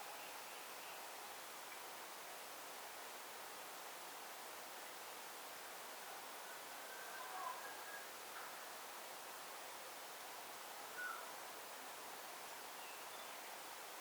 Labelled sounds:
Tawny Owl (Strix aluco)